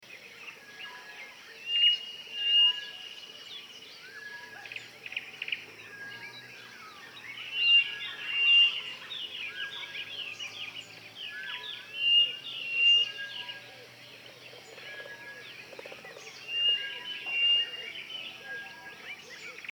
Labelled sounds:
Orange-breasted Bushshrike (Chlorophoneus sulfureopectus)
- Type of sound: song
- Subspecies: similis
- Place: Maasai Education Centre, Narok County, Kenya
- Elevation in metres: 1900
- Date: 2017-03-25 07:50
- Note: id not 100%